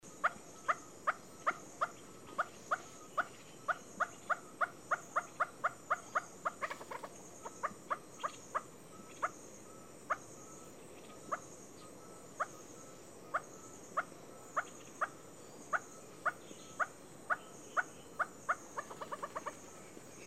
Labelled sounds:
Northern Red-billed Hornbill (Tockus erythrorhynchus)
- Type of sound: song
- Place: KARFIGUELA, Burkina Faso
- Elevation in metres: 280
- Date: 2012-12-02 10:00